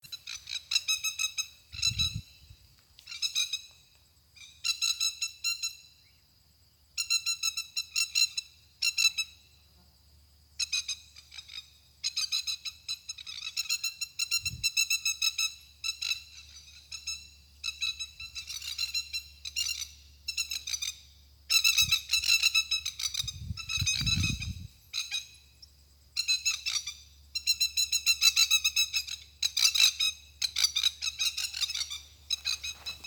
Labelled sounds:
Masked Lapwing (Vanellus miles)
- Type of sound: flight call
- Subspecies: miles
- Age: adult
- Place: Pine Creek Wastewater Treatment Plant, Victoria Daly Region, Northern Territory, Australia
- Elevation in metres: 200
- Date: 2023-10-14 08:29
- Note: mobbing calls directed at recordist (I was obliged to pass by their nest site to return to car)